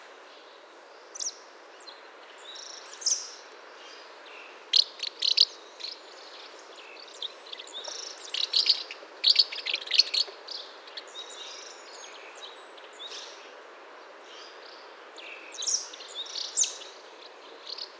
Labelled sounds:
Asian House Martin (Delichon dasypus)
- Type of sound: alarm call, call, flight call
- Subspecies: dasypus
- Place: Zhigitovka River, Plastun-Terney Road, Primorye, Russian Federation
- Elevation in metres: 50
- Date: 2011-05-28 11:30